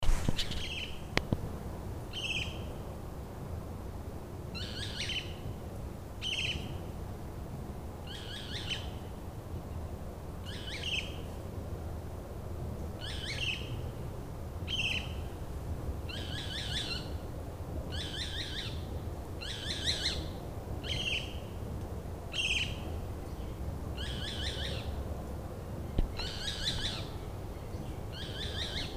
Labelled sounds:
Boat-billed Flycatcher (Megarynchus pitangua)
- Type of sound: song
- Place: Criciúma, Brazil
- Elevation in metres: 50
- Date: 2011-09-06 15:45